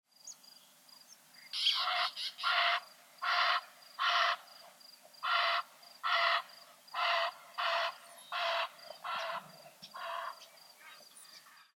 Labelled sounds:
Egyptian Goose (Alopochen aegyptiaca)
- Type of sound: Flight call
- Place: Ruaha National Park, Iringa, Tanzania
- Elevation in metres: 800
- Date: 2011-11-02 06:07
- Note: One adult in flight. Small group present near the river